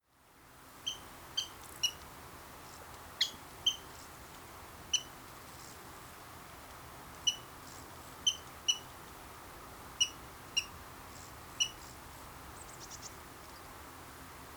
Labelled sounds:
Water Rail (Rallus aquaticus)
- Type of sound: call
- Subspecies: aquaticus
- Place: Istres, Bouches-du-Rhône, Provence-Alpes-Côte d'Azur, France
- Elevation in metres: 30
- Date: 2012-10-24 18:00
- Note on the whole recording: High-pass filtered (2000Hz, -6dB)